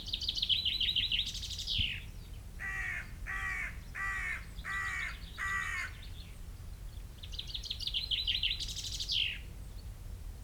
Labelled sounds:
Carrion Crow (Corvus corone)
- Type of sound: call, flight call
- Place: Ryedale District (near West Lutton), North Yorkshire, England, United Kingdom
- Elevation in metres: 100
- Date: 2016-03-11 07:24